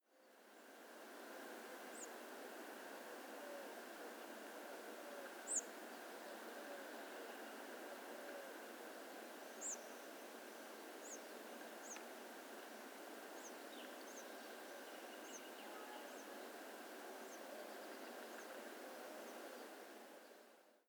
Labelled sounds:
Hawfinch (Coccothraustes coccothraustes)
- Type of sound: flight call
- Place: Tychy Hetmańska (near Tychy), Tychy, śląskie, Poland
- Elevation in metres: 260
- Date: 2020-06-07 05:44